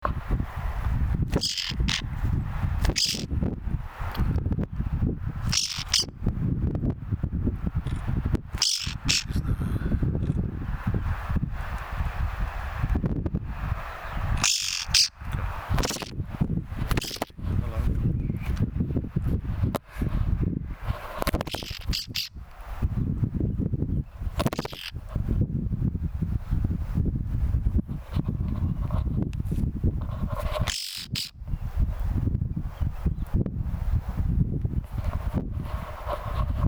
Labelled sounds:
Gurney's Sugarbird (Promerops gurneyi)
- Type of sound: alarm call
- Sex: male
- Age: adult
- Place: Hwiti Mountain, Haernertsburg, Limpopo, South Africa
- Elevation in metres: 1800
- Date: 2019-12-09 11:00
- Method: field recording, in the hand
- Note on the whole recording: male sugarbird ringed